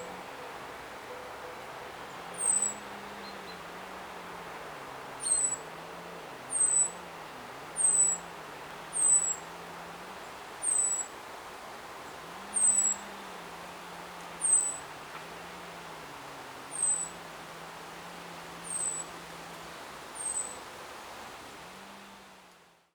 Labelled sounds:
European Robin (Erithacus rubecula)